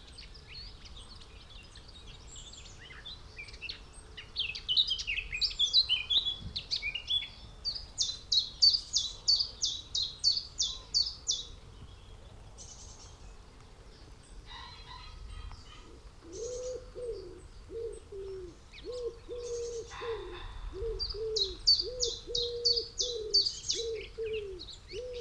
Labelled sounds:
Common Chiffchaff (Phylloscopus collybita)
- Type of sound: song